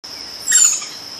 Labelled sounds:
Sepia-capped Flycatcher (Leptopogon amaurocephalus)
- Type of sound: song
- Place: Santa Rita do Novo Destino, Goiás, Chácara Jayrson, Brazil
- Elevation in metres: 500
- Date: 2018-11-15 6:41